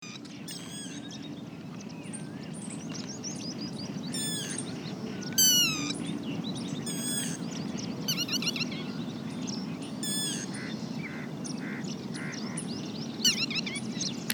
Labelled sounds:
Yellow-wattled Lapwing (Vanellus malabaricus)
- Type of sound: alarm call
- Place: Timbi Lake, Vadodara, Gujarat, India
- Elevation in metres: 40
- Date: 2021-06-01 07:17